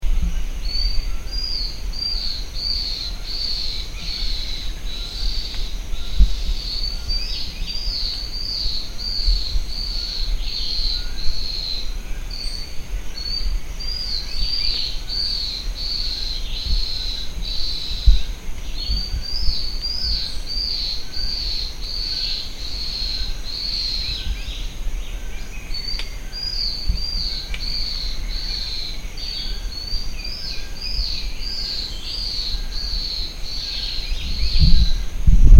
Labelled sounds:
Scaled Antbird (Drymophila squamata)
- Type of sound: song
- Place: Santa Cruz Cabrália, Bahia, Brazil
- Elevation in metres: 130
- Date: 2011-10-29 06:30
- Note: FNJV 29739 - Casa da Floresta